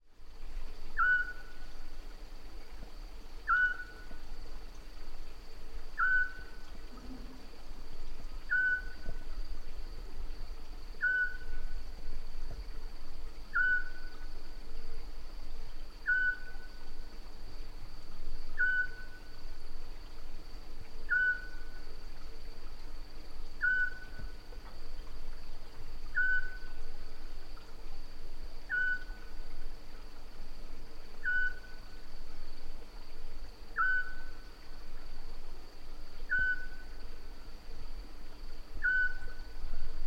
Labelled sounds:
Eurasian Scops Owl (Otus scops)
- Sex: male
- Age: adult
- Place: Arrondissement d'Ajaccio (near Évisa), Corse-du-Sud, Corsica, France
- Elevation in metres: 850
- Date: 2022-05-21 00:00
- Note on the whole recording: Recorded with Sennheiser ME66 microphone and its windscreen and Tascam DR-44WL recorder. An Eurasian Scops Owl singing in a village. Many others singing further